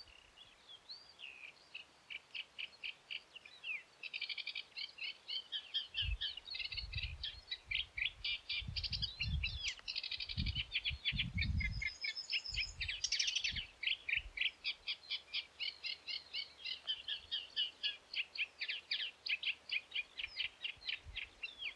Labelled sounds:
Eurasian Reed Warbler (Acrocephalus scirpaceus)
- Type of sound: song